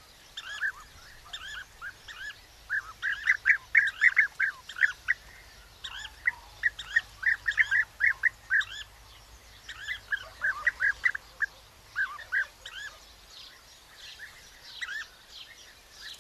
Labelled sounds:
European Bee-eater (Merops apiaster)